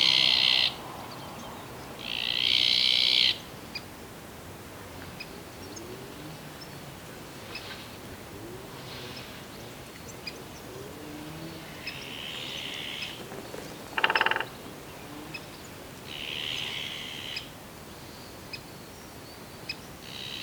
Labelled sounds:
Great Spotted Woodpecker (Dendrocopos major)
- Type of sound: call